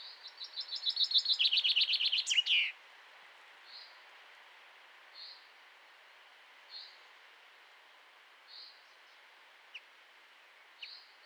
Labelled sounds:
Common Chaffinch (Fringilla coelebs)
- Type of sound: song